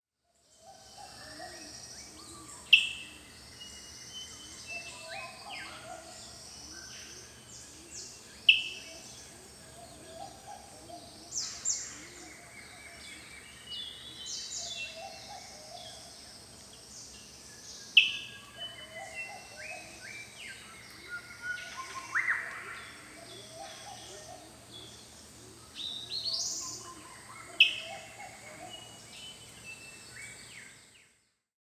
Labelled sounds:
Cryptic Honeyeater (Microptilotis imitatrix)
- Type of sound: call
- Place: Julatten, Mareeba Shire, Queensland, Australia
- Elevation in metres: 460
- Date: 2020-01-15 08:30
- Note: Typical 'plik' calls